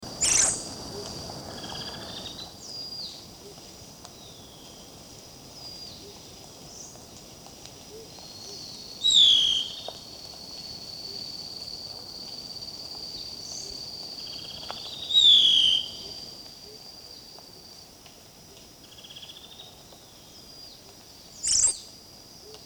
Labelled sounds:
Plumbeous-backed Thrush (Turdus reevei)
- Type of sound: call
- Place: near Sozoranga, Loja, Ecuador
- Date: 1991-02-04
- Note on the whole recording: Previously published on AVoCet as AV10198. Certainty: 100%. ID determined by: not specifically indicated; recordist normally sees birds recorded and indicates if any question; matches XC cuts. GPS: Google Earth